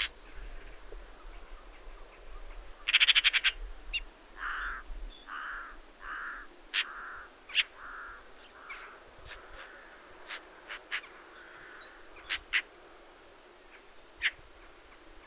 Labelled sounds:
Eurasian Magpie (Pica pica)
- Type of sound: alarm call